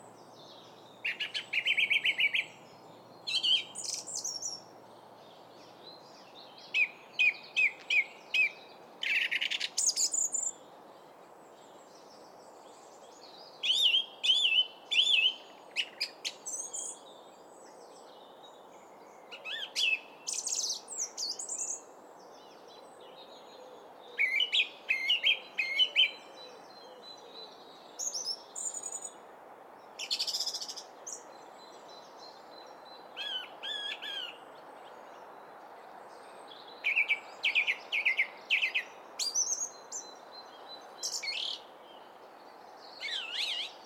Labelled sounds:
Song Thrush (Turdus philomelos)
- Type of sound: song
- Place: Basildon District (near Billericay), Essex, England, United Kingdom
- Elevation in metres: 70
- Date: 2018-01-27 07:30
- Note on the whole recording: Single bird about two thirds the way up in a tree. There were many song thrushes singing in the area. This is a country park consisting of scrub with small trees adjacent to a meadow, surrounded by local roads and housing. The recording has not had any intervals changed, though it was done in two parts and joined